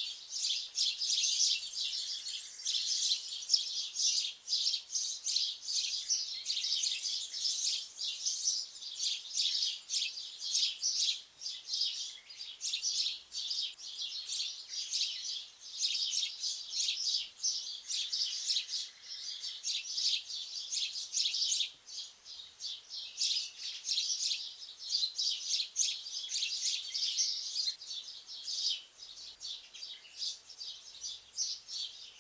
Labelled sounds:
House Sparrow (Passer domesticus)